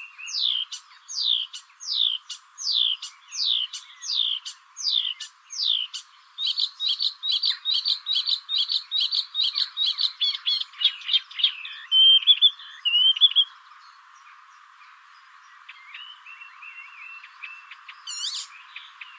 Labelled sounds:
Icterine Warbler (Hippolais icterina)
- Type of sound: song